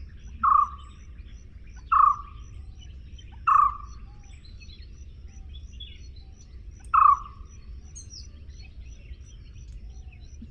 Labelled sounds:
White-cheeked Barbet (Psilopogon viridis)
- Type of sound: call